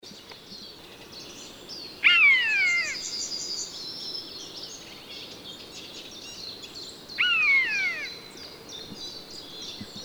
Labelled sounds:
Common Buzzard (Buteo buteo)
- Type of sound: call
- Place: Knyszyn Forest (near Karczmisko), Podlaskie Voivodeship, Poland
- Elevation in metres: 170
- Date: 2014-04-22 13:00